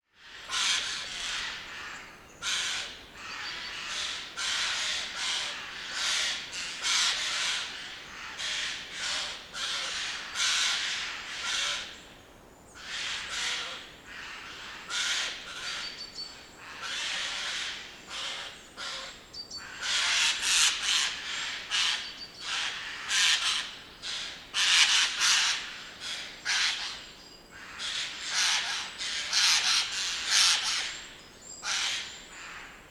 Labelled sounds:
Eurasian Jay (Garrulus glandarius)
- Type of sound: call
- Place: Sainte-Colombe-sur-Guette, Aude, Occitanie, France
- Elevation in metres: 1200
- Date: 2023-02-19 10:50